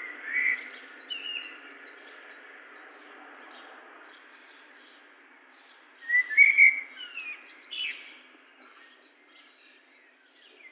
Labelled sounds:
Common Blackbird (Turdus merula)
- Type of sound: song